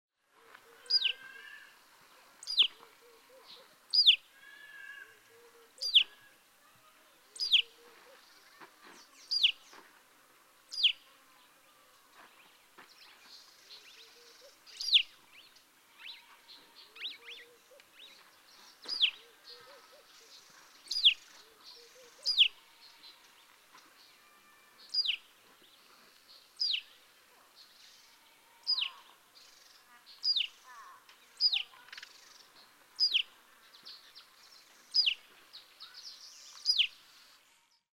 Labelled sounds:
Cape Sparrow (Passer melanurus)
- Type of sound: song
- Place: Namibgrens guest farm, Namibia
- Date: 2016-11-06 9:00